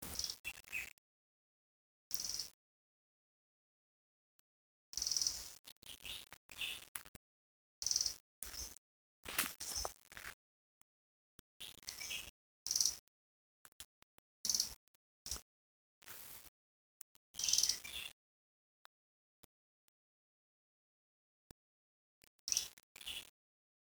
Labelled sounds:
Red-breasted Flycatcher (Ficedula parva)
- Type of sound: call
- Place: Tungareshwar Wildlife Sanctuary, Thane, Maharashtra, India
- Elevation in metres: 110
- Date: 2020-11-28 09:30